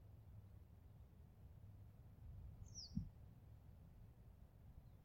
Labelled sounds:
Common Reed Bunting (Emberiza schoeniclus)
- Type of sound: flight call
- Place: Telpost Brobbelbies Zuid (Najaar) (near Uden), Uden, Noord-Brabant, Netherlands
- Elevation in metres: 20
- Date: 2021-11-05 10:55